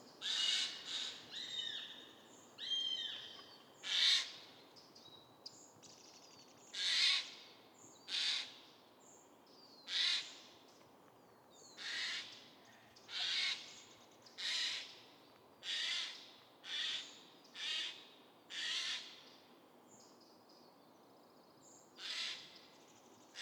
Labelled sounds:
Eurasian Jay (Garrulus glandarius)